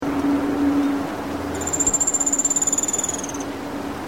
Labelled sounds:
White-barred Piculet (Picumnus cirratus)
- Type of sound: song
- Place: Botanical garden of Santa Cruz, Santa Cruz, Bolivia
- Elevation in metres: 350
- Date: 1995-09-22 9:15